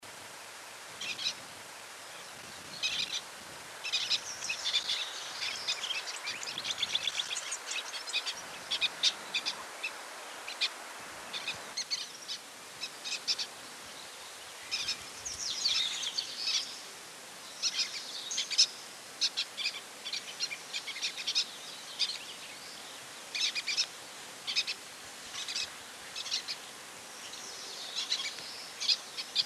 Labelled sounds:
Green-cheeked Parakeet (Pyrrhura molinae)
- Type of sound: begging call
- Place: Saipina, Santa Cruz, Bolivia
- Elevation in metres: 1380
- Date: 2021-02-26 16:30
- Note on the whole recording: DCB 831-22